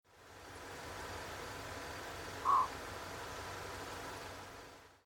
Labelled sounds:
Eurasian Bittern (Botaurus stellaris)
- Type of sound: nocturnal flight call
- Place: Mitsrayim Road/Field School (near Eilat), Be'er Sheva, South District, Israel
- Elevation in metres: 10
- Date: 2019-03-31 01:32